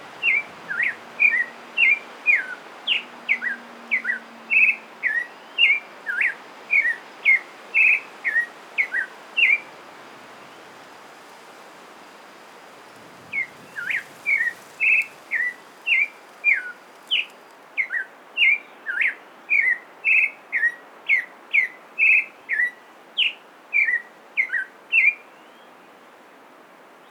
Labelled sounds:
Clay-colored Thrush (Turdus grayi)
- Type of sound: song